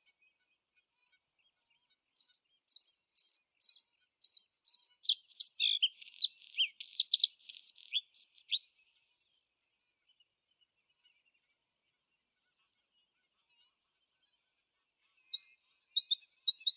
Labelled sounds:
Bluethroat (Luscinia svecica)